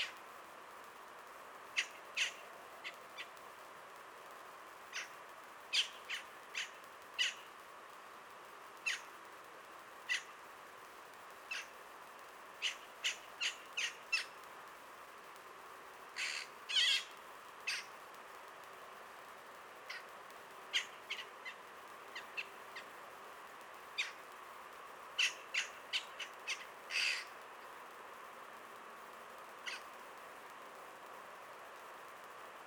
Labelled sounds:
Western Jackdaw (Coloeus monedula)
- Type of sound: call